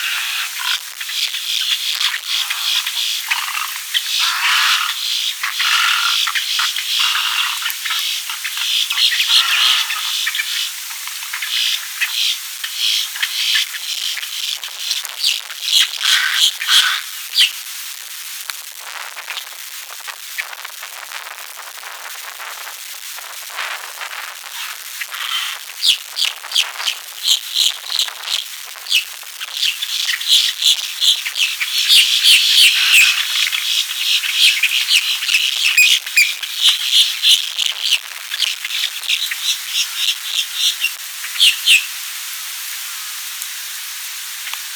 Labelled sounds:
Boat-tailed Grackle (Quiscalus major)
- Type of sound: call
- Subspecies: westoni
- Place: Cruickshank Trail, Merritt Island National Wildlife Refuge, Brevard County, Florida, United States
- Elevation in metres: 0
- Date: 2017-01-05 12:00
- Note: Recorded with iPhone SE. Amplification and high pass filter used in Audacity. Same birds as XC383675